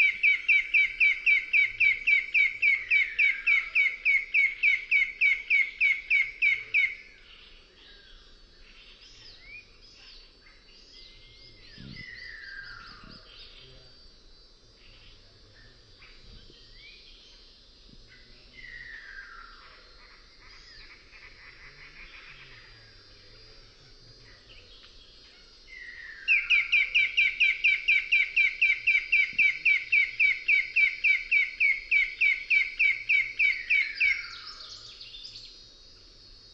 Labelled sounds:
Tsingy Wood Rail (Mentocrex beankaensis)
- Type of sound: song